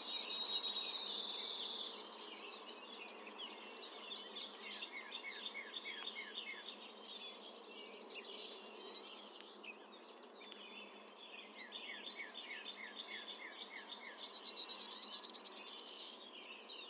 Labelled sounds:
Prairie Warbler (Setophaga discolor)
- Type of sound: song